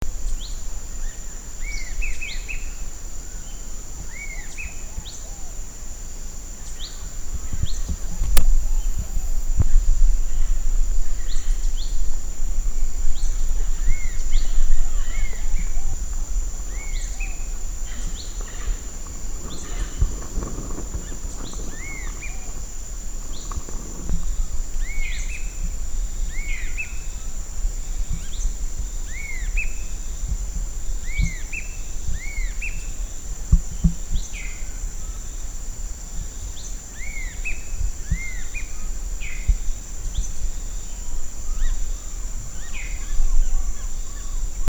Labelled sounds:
White-rumped Sirystes (Sirystes albocinereus)
- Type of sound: call, song
- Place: Ramal Icuriã, Assis Brasil, Acre, Brazil
- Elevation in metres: 320
- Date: 2013-06-26 07:00